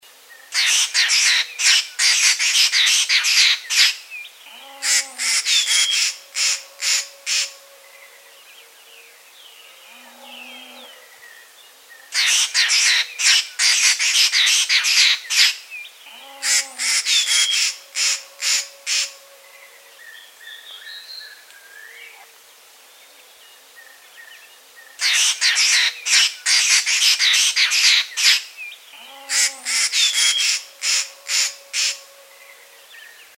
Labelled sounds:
Fasciated Wren (Campylorhynchus fasciatus)
- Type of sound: song
- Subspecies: pallescens
- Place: Jorupe reserve, east of Macará, Loja, Ecuador
- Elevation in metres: 600
- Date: 2003-01-26 08:30